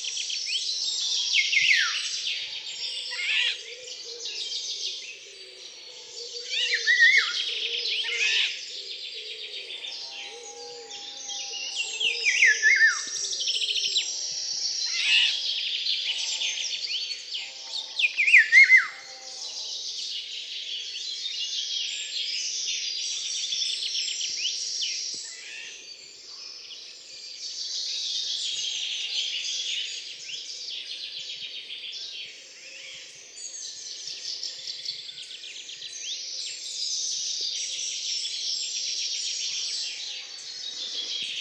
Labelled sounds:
Eurasian Golden Oriole (Oriolus oriolus)